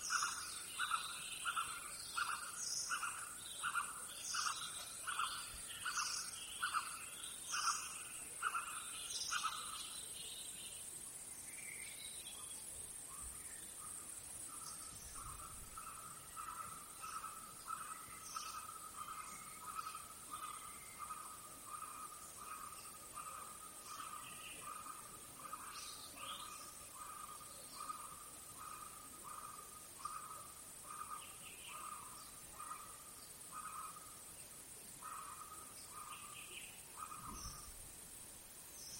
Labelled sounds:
Moustached Barbet (Psilopogon incognitus)
- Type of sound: call